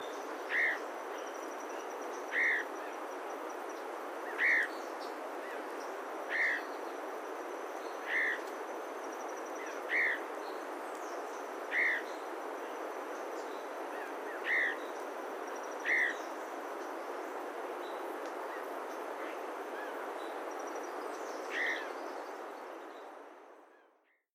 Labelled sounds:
Spot-breasted Antvireo (Dysithamnus stictothorax)
- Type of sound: call
- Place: Itatiaia national Park - Aldeia dos Pássaros, Brazil
- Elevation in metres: 1000
- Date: 2016-08-27 16:00
- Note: probably the male of a pair in the area